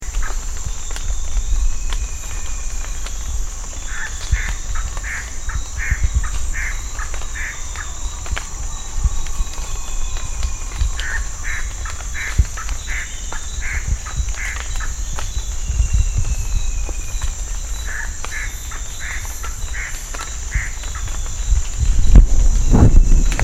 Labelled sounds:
Grey Antbird (Cercomacra cinerascens)
- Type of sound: song
- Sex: female, male
- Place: Careiro, Amazonas, Brazil
- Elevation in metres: 20
- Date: 2010-06-05 10:00